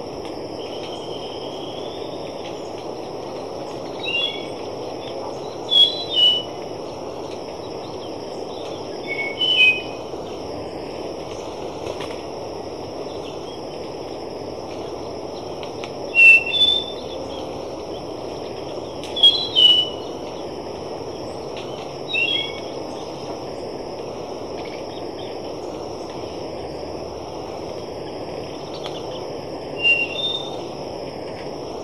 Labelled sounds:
Speckled Nightingale-Thrush (Catharus maculatus)
- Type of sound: song